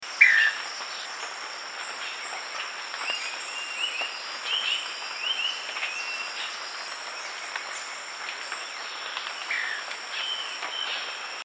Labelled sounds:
Slaty-headed Tody-Flycatcher (Poecilotriccus sylvia)
- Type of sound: song
- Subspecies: schistaceiceps
- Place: Esquinas lodge, Piedras Blancas NP, Puntarenas, Costa Rica
- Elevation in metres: 260
- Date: 2016-12-13 06:04